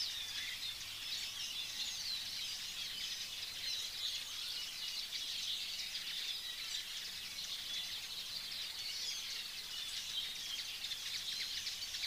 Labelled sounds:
Common Linnet (Linaria cannabina)